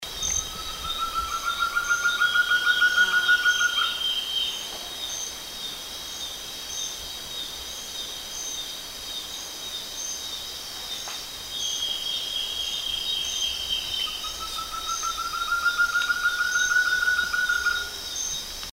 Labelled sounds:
Black-headed Antthrush (Formicarius nigricapillus)
- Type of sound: song
- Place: Las Heliconias Lodge, Volcan Tenorio, Alajuela, Costa Rica
- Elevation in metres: 550
- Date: 2014-01-12 16:30